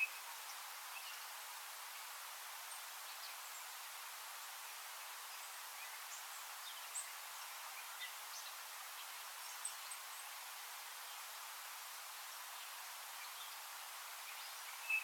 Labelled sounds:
Eurasian Blackcap (Sylvia atricapilla)
- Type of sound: song